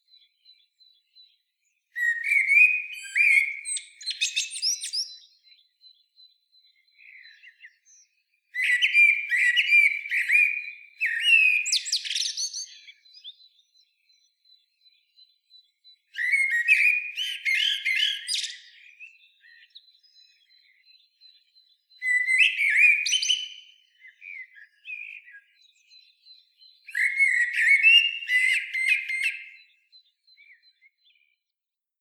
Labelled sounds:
Common Blackbird (Turdus merula)
- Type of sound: song